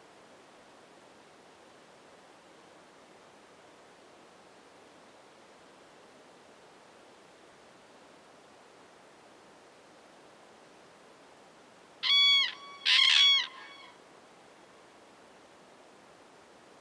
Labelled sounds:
Common Crane (Grus grus)
- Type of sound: call